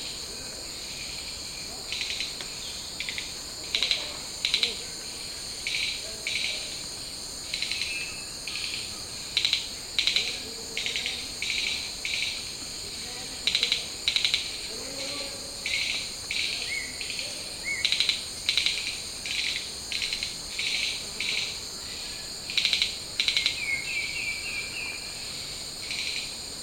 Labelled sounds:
Lawrence's Thrush (Turdus lawrencii)